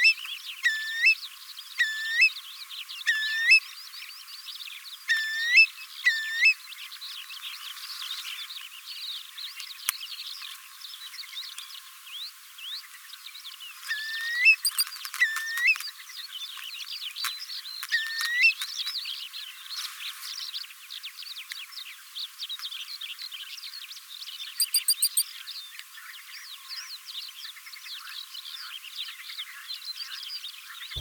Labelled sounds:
Eurasian Curlew (Numenius arquata)
- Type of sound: call